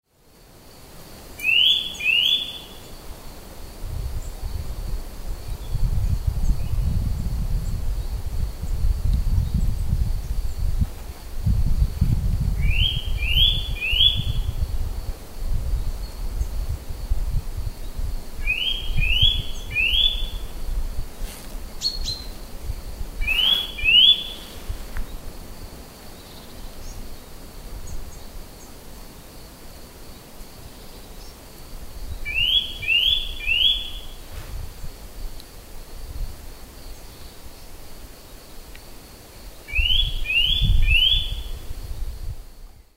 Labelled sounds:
Eurasian Nuthatch (Sitta europaea)
- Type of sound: song
- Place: Bocchigliero, Provincia di Cosenza, Calabria, Italy
- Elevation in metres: 1000
- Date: 2017-04-15 17:35